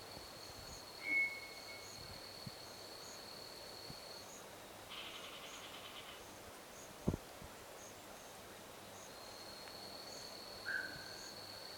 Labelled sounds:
Yellow-breasted Chat (Icteria virens)
- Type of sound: call